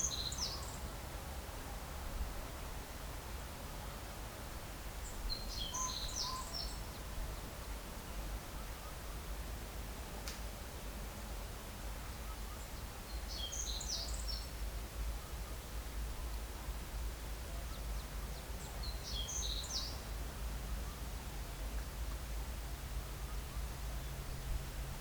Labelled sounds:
Black-faced Bunting (Emberiza spodocephala)
- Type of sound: song